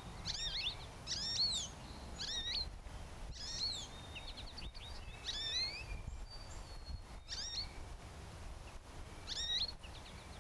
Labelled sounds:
American Goldfinch (Spinus tristis)
- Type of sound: call